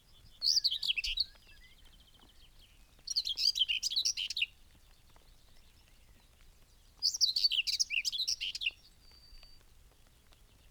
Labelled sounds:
Common Whitethroat (Curruca communis)
- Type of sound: song